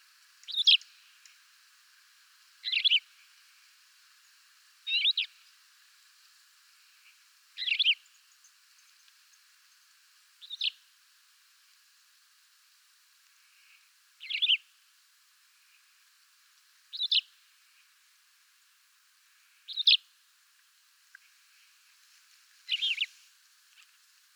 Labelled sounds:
Cassin's Finch (Haemorhous cassinii)
- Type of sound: call